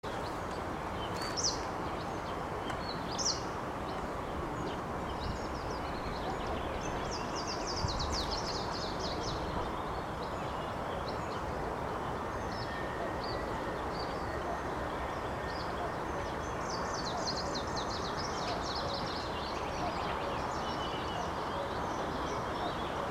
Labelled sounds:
Greenish Warbler (Phylloscopus trochiloides)
- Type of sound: call, song
- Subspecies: viridanus
- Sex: male
- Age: adult
- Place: Cheboksary, Gorod Cheboksary, Chuvashia, Russian Federation
- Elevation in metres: 140
- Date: 2020-05-22 08:30